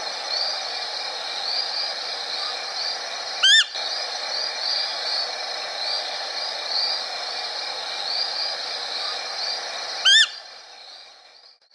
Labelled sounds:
Stygian Owl (Asio stygius)
- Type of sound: call